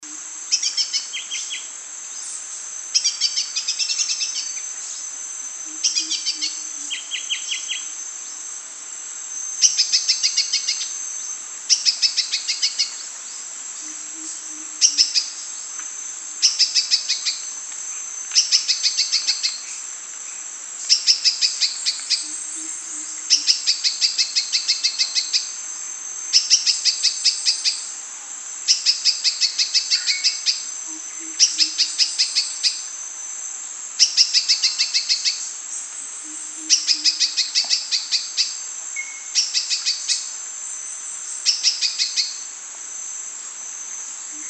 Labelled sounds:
Little Spiderhunter (Arachnothera longirostra)
- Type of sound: song
- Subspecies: cinireicollis
- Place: North Siberut, Kepulauan Mentawai, West Sumatra, Indonesia
- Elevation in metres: 50
- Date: 2019-08-23 07:39